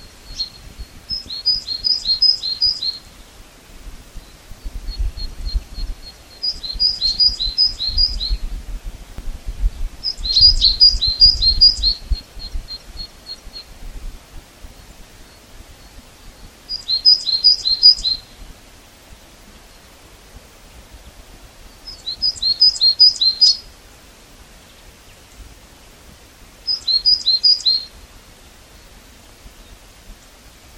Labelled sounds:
Coal Tit (Periparus ater)
- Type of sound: song